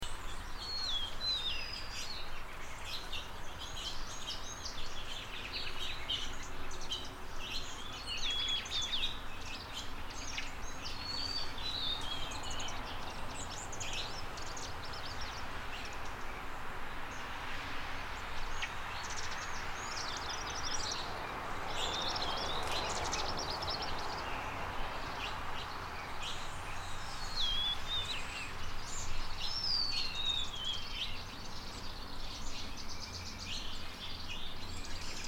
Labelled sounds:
Golden-crowned Sparrow (Zonotrichia atricapilla)
- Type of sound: Recorded on a Marantz PMD661 recorder using a Sennheiser ME66 microphone. playback-used:no